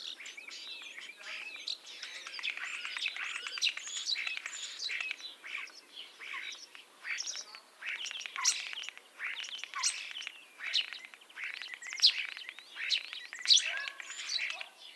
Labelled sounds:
Common Starling (Sturnus vulgaris)